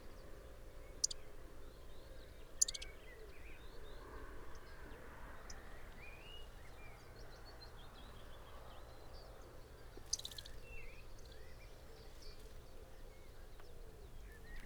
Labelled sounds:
Yellowhammer (Emberiza citrinella)
- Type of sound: call, flight call
- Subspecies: citrinella
- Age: adult
- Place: Ryedale District, (near West Lutton), North Yorkshire, England, United Kingdom
- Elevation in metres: 100
- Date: 2022-04-13 08:10